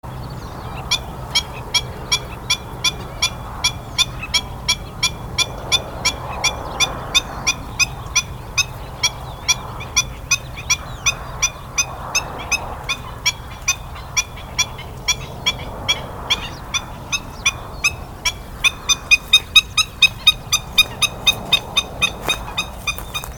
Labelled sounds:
Black-winged Stilt (Himantopus himantopus)
- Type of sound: alarm call
- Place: Karaulbazar District, Bukhara Province, Uzbekistan
- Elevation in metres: 220
- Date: 2014-05-08 05:30